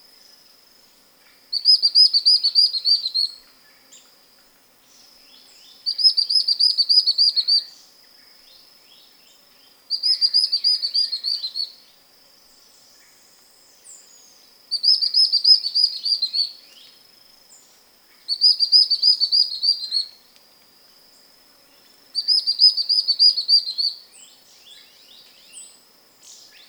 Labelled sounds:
White-bibbed Antbird (Myrmoderus loricatus)
- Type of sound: canto